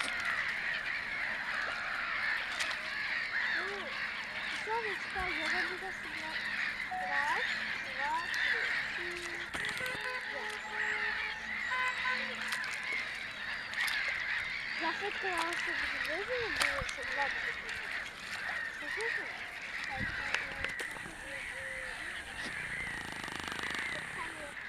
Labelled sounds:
Black-headed Gull (Chroicocephalus ridibundus)
- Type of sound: call